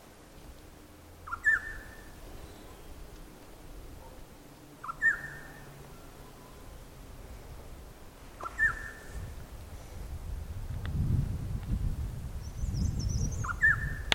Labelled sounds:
Spot-breasted Scimitar Babbler (Erythrogenys mcclellandi)
- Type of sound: call
- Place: Mawphlang Dam approach road, East Khasi Hills, Meghalaya, India
- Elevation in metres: 1800
- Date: 2014-02-24 07:30
- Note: Two individuals seen well. Open hillside scrub. Were not part of a nearby flock of Streak-breasted Scmitar Babbler & Rusty-fronted Barwing